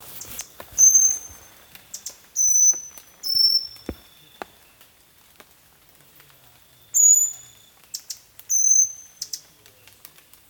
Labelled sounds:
Pygmy Cupwing (Pnoepyga pusilla)
- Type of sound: song
- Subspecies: lepida
- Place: Kayu Aro, Kerinci, Jambi, Indonesia
- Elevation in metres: 1900
- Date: 2015-08-25 17:26